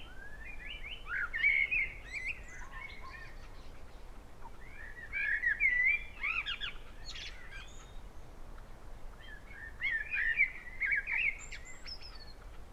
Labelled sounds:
Common Blackbird (Turdus merula)
- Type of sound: song